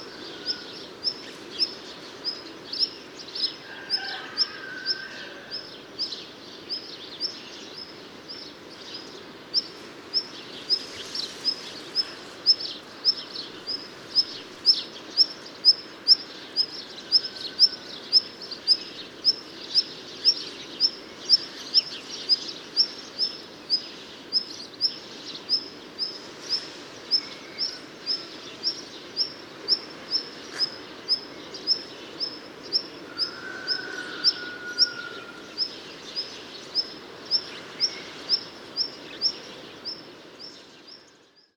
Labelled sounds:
Black Redstart (Phoenicurus ochruros)
- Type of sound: alarm call